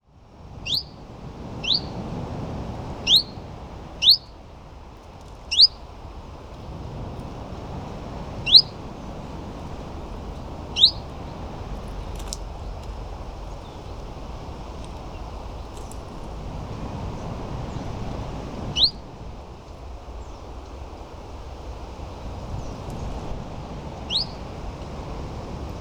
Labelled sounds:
Common Chiffchaff (Phylloscopus collybita)
- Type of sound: call
- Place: Corigliano-Rossano, Province of Cosenza, Calabria, Italy
- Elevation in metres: 0
- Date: 2023-12-03 15:47